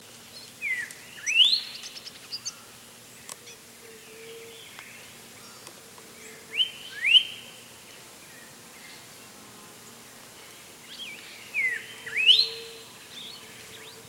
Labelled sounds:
Cinnamon-bellied Saltator (Saltator grandis)
- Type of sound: song
- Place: Panuco road, Sinaloa, Mexico
- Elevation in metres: 600
- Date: 2002-04-04 07:00